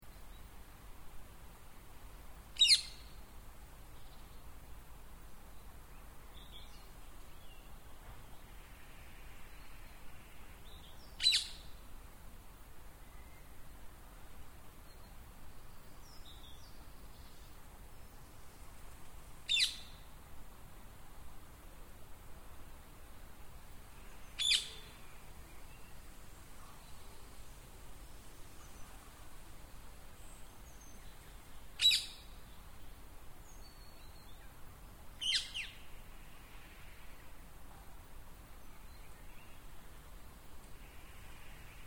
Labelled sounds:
Rose-ringed Parakeet (Psittacula krameri)
- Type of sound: call, song
- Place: Cromvliet, Rijswijk, ZH, Netherlands
- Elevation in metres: -3
- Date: 2009-07-04 9:00